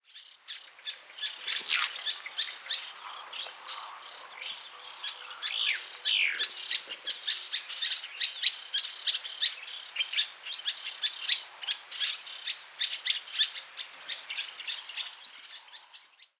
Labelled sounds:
White-crested Helmetshrike (Prionops plumatus)
- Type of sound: call
- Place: Sefoo-forest, Gambia
- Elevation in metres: 10
- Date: 2020-02-10 10:11